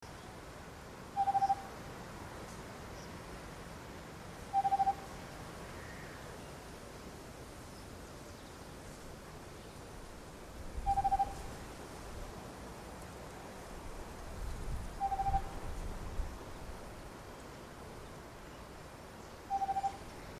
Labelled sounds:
Tropical Boubou (Laniarius major)
- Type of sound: call, song
- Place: Gigiri, Nairobi, Kenya
- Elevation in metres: 1666
- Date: 2010-03-24